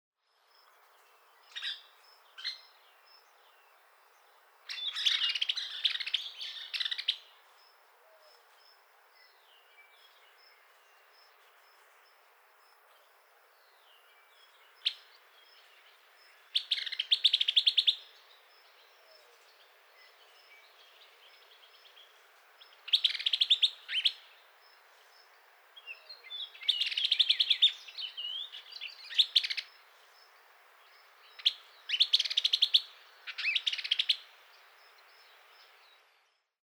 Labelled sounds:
Western Kingbird (Tyrannus verticalis)
- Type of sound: call
- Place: Table Mt Wildlife Habitat Management Area, Torrington, Wyoming, United States
- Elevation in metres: 1300
- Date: 2013-05-18 08:47